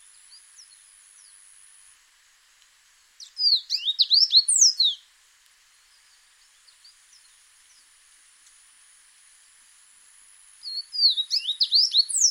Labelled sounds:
Ruddy-breasted Seedeater (Sporophila minuta)
- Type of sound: song